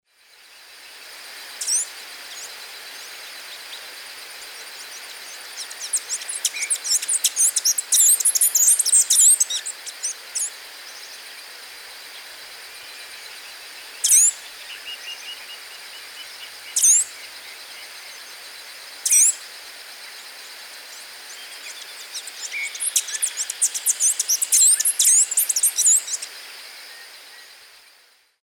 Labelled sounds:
Swallow Tanager (Tersina viridis)
- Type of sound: call, song
- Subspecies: occidentalis
- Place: Pichincha: Mindo area, Ecuador
- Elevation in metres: 1250